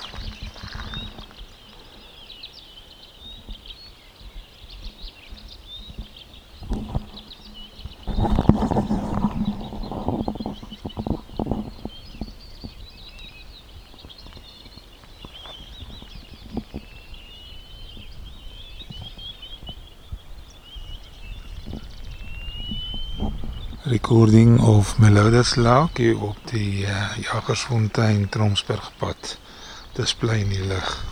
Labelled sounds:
Melodious Lark (Mirafra cheniana)